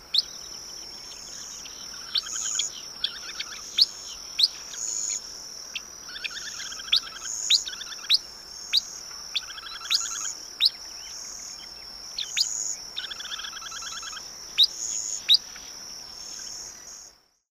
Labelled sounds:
Wilson's Plover (Charadrius wilsonia)